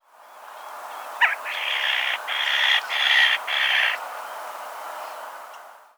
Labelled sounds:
Black Rail (Laterallus jamaicensis)
- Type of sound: alarm call, call
- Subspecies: salinasi
- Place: Desembocadura del rio Maipo, Chile
- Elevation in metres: 0
- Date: 2023-03-01 09:00
- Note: ZOOM0011Tr1pidencito_growl.wav